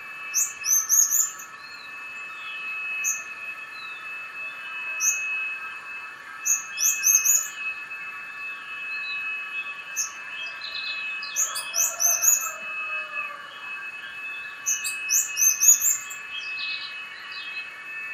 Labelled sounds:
Crowned Slaty Flycatcher (Griseotyrannus aurantioatrocristatus)
- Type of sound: song